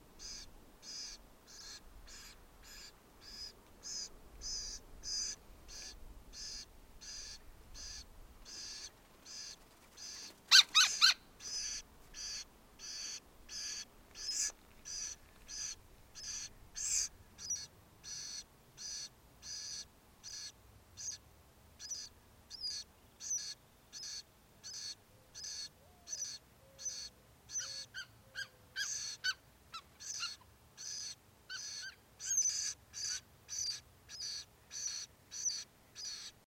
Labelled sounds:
Gila Woodpecker (Melanerpes uropygialis)
- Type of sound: begging call
- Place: Phoenix, Maricopa County, Arizona, United States
- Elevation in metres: 440
- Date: 2014-06-22 18:18